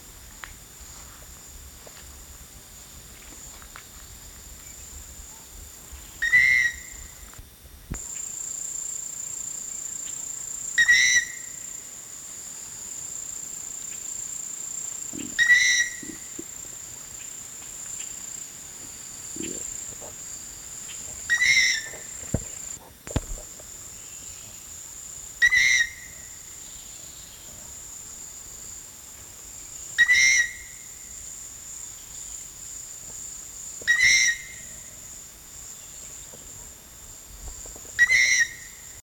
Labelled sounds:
Ratchet-tailed Treepie (Temnurus temnurus)
- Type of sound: call